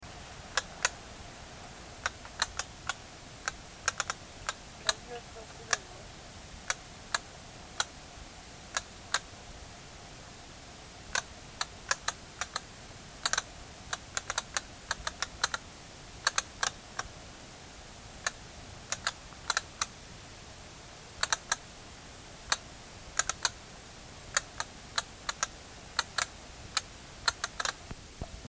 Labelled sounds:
Toucan Barbet (Semnornis ramphastinus)
- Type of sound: bill-snapping
- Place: Nariño; La Planada, Colombia
- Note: Previously published on AVoCet as AV9245. Certainty: 100%. ID determined by: not specifically indicated; recordist normally sees birds recorded and indicates if any question; distinctive. GPS: BirdLife IBA Factsheet. Recorded Jan 1989